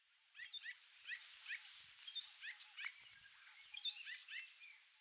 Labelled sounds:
African Pygmy Kingfisher (Ispidina picta)
- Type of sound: flight call
- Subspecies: picta
- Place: Gashiga, Garoua, North, Cameroon
- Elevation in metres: 240
- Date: 2017-06-11 12:00
- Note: Single bird calling twice